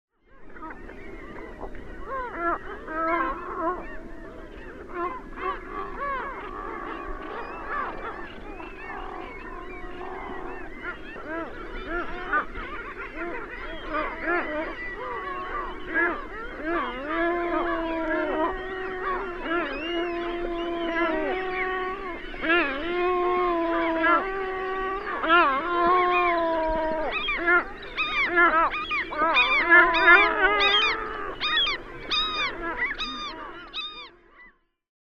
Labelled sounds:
Pallas's Gull (Ichthyaetus ichthyaetus)
- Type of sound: call
- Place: Maishukur, Kazakhstan
- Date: 2023-05-28 11:00